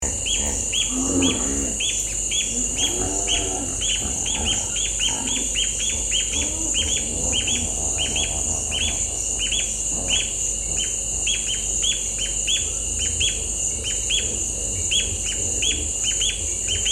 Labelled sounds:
White-crowned Lapwing (Vanellus albiceps)
- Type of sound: call
- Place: Luangwa, Lusaka Province, Zambia
- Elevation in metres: 380
- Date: 2019-05-15 18:00
- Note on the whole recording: Hippos call from the nearby Zambezi River